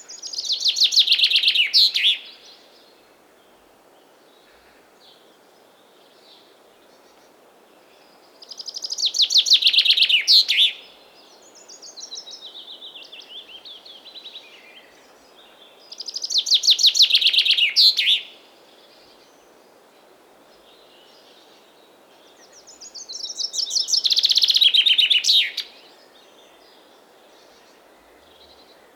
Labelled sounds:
Common Chaffinch (Fringilla coelebs)
- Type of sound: song